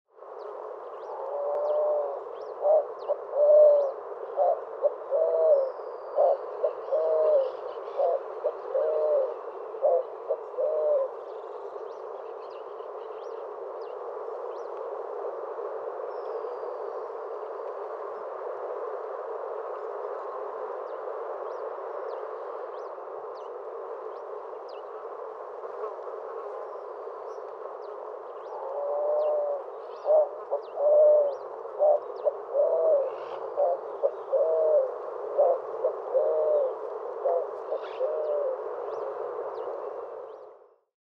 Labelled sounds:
Picazuro Pigeon (Patagioenas picazuro)